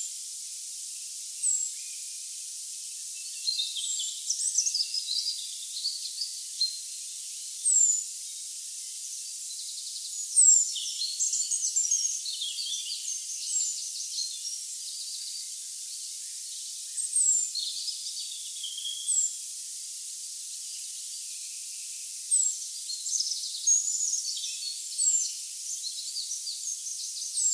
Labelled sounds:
European Robin (Erithacus rubecula)
- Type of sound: alarm call